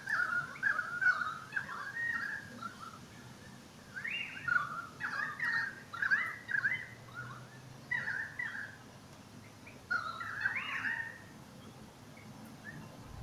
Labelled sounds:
Pied Currawong (Strepera graculina)